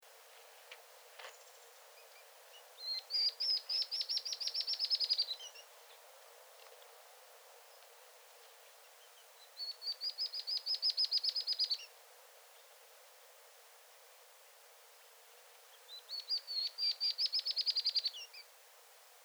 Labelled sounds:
Itatiaia Spinetail (Asthenes moreirae)
- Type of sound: song
- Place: Parna Caparaó, Alto Caparaó, Minas Gerais, Brazil
- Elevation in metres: 2190
- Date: 2016-10-29 10:30
- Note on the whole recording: Spontaneous song. A couple together (probably). Next to Mirante do Alto